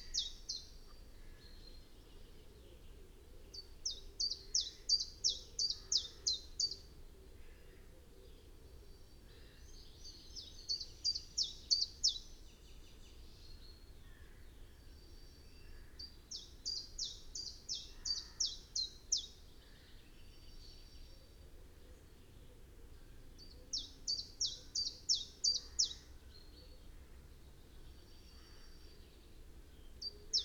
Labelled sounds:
Common Chiffchaff (Phylloscopus collybita)
- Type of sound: song